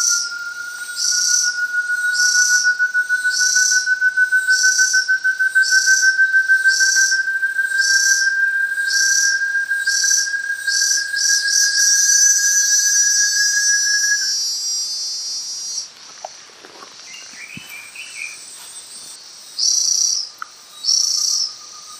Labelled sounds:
Cryptic Antthrush (Chamaeza meruloides)
- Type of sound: song